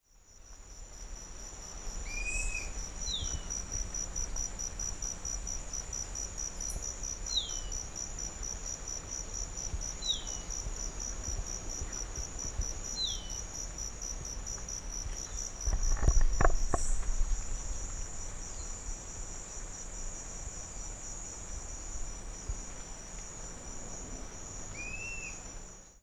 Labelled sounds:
Dusky-capped Flycatcher (Myiarchus tuberculifer)
- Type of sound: song
- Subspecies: tuberculifer
- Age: adult
- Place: Cóndor Mirador road, El Pangui, Zamora Chinchipe, Ecuador
- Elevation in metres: 1500
- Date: 2019-09-09 16:45